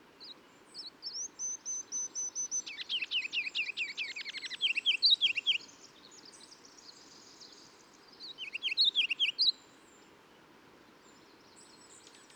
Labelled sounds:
Ruby-crowned Kinglet (Corthylio calendula)
- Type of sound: song